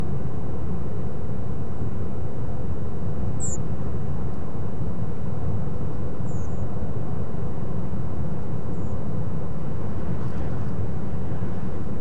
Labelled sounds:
Redwing (Turdus iliacus)
- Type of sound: flight call
- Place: Tory Island, County Donegal, County Donegal, Ireland
- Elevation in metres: 10
- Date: 2021-10-31 08:30